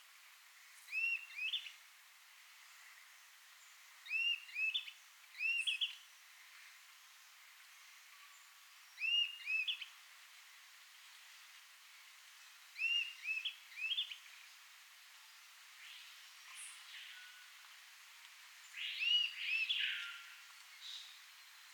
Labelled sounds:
Yungas Tyrannulet (Phyllomyias weedeni)